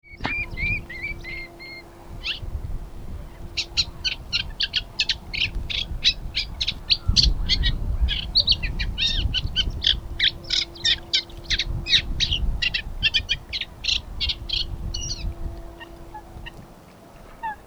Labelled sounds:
Moustached Warbler (Acrocephalus melanopogon)
- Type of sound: song
- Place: The Camargue, Bouches-du-Rhône, Provence-Alpes-Côte d'Azur, France
- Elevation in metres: 0
- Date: 2019-02-19 00:00